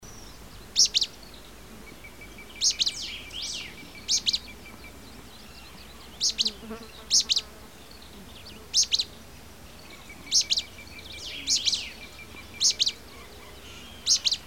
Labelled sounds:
Pale-breasted Spinetail (Synallaxis albescens)
- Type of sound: song
- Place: Santiago del Estero: Destacamento Aybal, PN Copo, Argentina
- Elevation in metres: 160
- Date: 2021-11-12 07:18